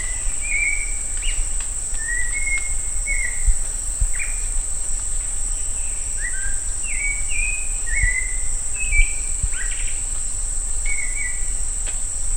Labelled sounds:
Hauxwell's Thrush (Turdus hauxwelli)
- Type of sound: song